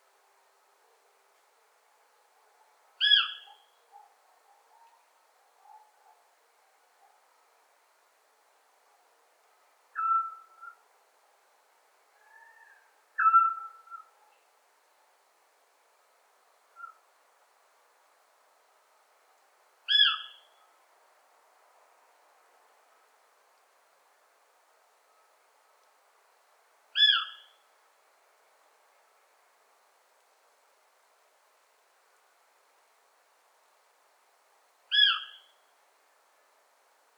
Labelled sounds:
Eurasian Scops Owl (Otus scops)